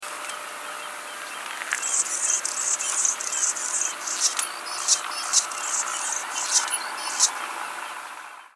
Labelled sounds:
Anna's Hummingbird (Calypte anna)
- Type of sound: song
- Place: Palo Alto Baylands, Santa Clara, California, United States
- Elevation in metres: 2
- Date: 2012-04-21 07:21
- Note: singing from top of a bush ~ 2m tall. Small airplane engine in background. Recorded with internal microphone